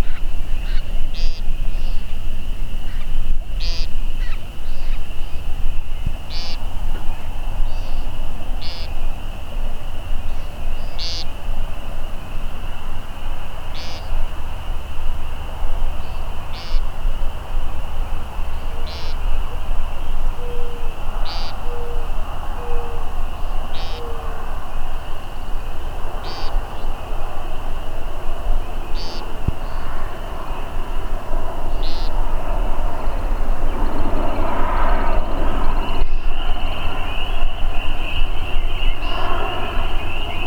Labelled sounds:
American Woodcock (Scolopax minor)